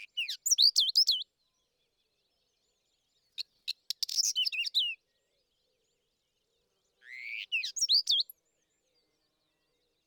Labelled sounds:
Whinchat (Saxicola rubetra)